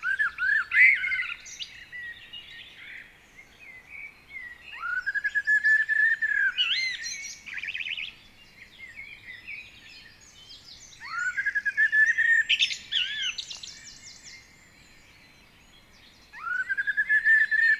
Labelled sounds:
Common Blackbird (Turdus merula)